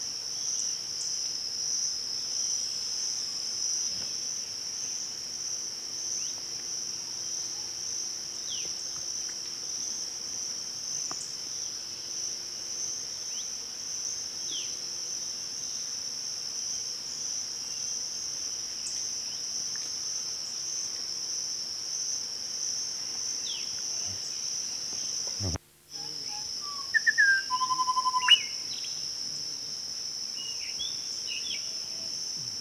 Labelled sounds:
Rufous-and-white Wren (Thryophilus rufalbus)
- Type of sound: song